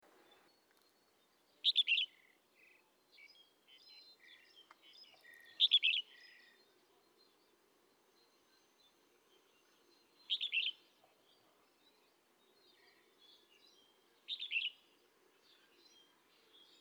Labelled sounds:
Red-whiskered Bulbul (Pycnonotus jocosus)
- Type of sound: alarm call, song
- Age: adult
- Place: Haiwan Forest Park, Fengxian, Shanghai, China
- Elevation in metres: 0
- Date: 2019-03-17 08:35